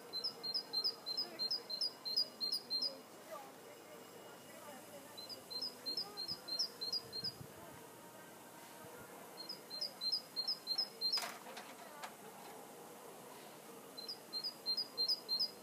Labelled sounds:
Great Tit (Parus major)
- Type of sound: song